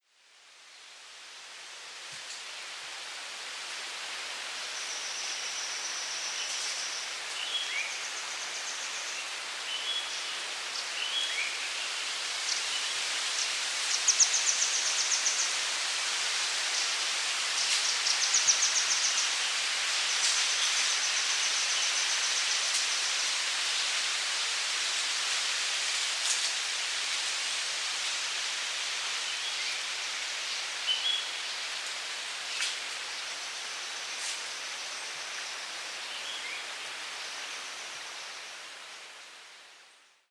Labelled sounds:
Velvet-fronted Nuthatch (Sitta frontalis)
- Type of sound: call
- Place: Hong Kong, Tai Po District, New Territories, China
- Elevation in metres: 240
- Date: 2019-12-05 08:30